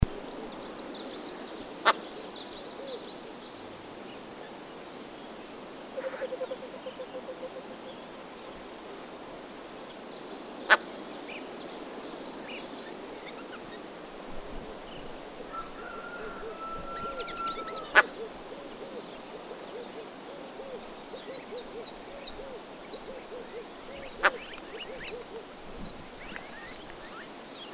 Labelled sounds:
White-bellied Go-away-bird (Crinifer leucogaster)
- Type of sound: call
- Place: Namanga Bus Station (near Namanga), Namanga, Kajiado County, Kenya
- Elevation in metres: 1300
- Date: 1999-09-03 11:30